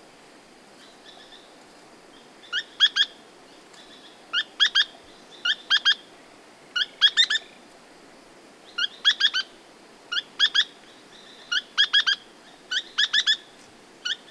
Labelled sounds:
Spix's Spinetail (Synallaxis spixi)
- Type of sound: canto